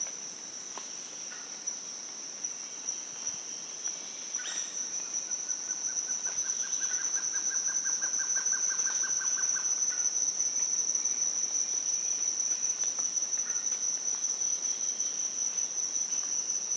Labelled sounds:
Guianan Red Cotinga (Phoenicircus carnifex)